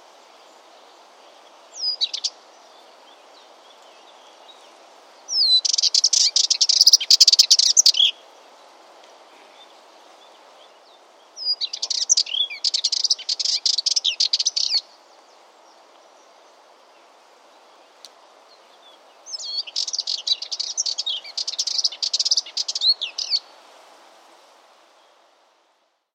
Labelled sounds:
Sardinian Warbler (Curruca melanocephala)
- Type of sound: song